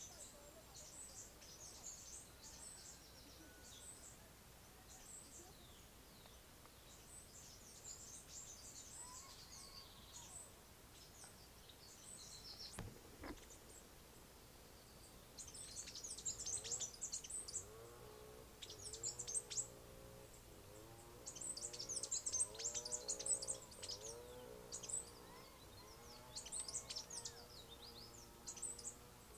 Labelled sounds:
Blue-backed Conebill (Conirostrum sitticolor)